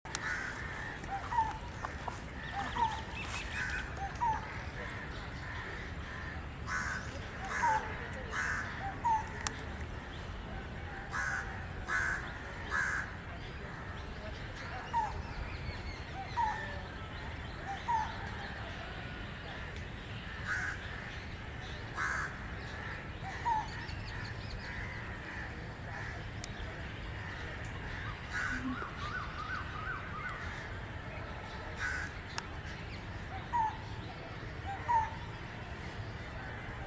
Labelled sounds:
Lineated Barbet (Psilopogon lineatus)
- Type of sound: call
- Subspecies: hodgsoni
- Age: adult
- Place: Rabindra Sarobar, Kolkata, West Bengal, India
- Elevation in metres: 10
- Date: 2021-02-12 07:30
- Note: well-wooded park in the heart of the city